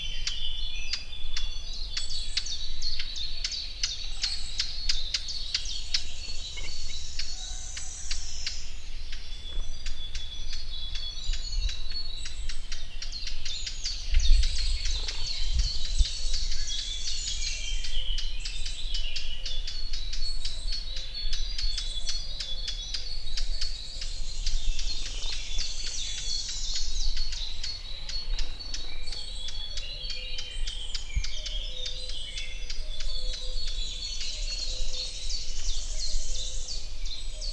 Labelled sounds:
Eurasian Blackcap (Sylvia atricapilla)
- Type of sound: alarm call
- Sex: male
- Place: Biebrza Marshes, Poland
- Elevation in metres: 110
- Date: 2018-04-29 06:00